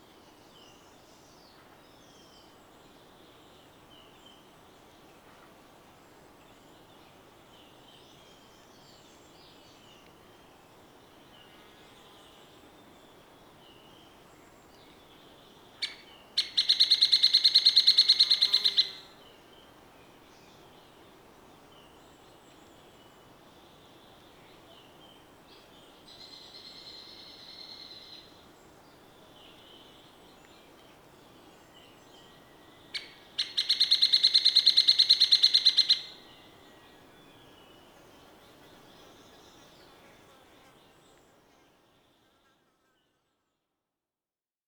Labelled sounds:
Crimson-breasted Woodpecker (Dryobates cathpharius)
- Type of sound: call